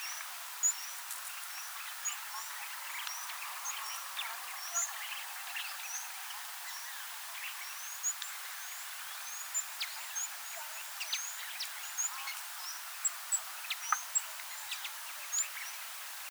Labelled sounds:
Small Minivet (Pericrocotus cinnamomeus)
- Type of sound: call